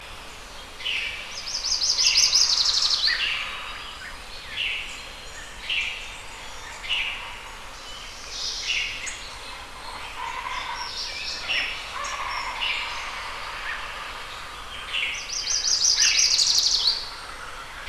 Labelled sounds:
Tropical Parula (Setophaga pitiayumi)
- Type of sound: song
- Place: La Maria, Colima, Mexico
- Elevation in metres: 1200
- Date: 2002-03-27 11:00
- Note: ID certainty 90%. (Archiv. tape 142 side B track 43 seq. A)